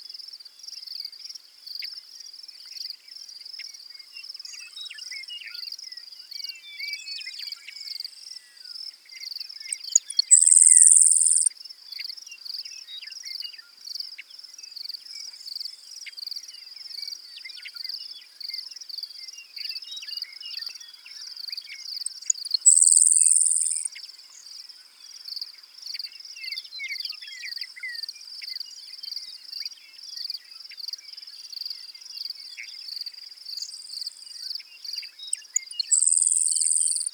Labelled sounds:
Grasshopper Sparrow (Ammodramus savannarum)
- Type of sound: song